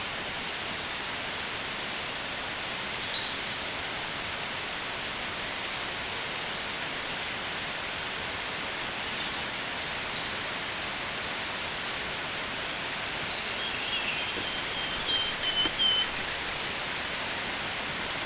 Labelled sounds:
Willow Tit (Poecile montanus)
- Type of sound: song